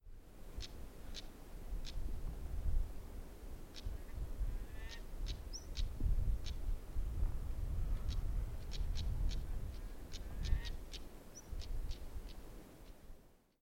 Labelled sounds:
European Stonechat (Saxicola rubicola)
- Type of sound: call
- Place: Horn Head, Ireland
- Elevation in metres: 100
- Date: 2020-07-23 18:00